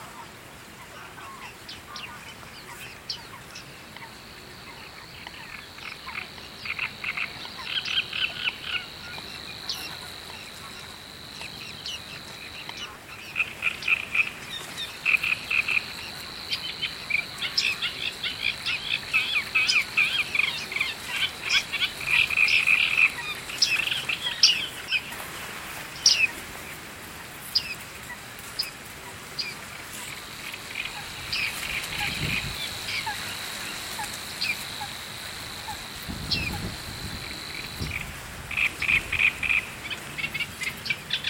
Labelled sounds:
Bearded Reedling (Panurus biarmicus)
- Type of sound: song
- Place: Ostprignitz-Ruppin (near Fehrbellin), Brandenburg, Germany
- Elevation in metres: 30
- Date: 2012-05-01 08:30